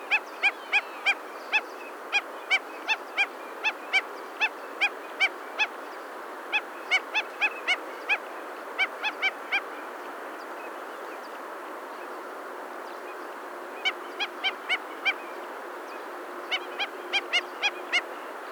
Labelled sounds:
Black-necked Stilt (Himantopus mexicanus)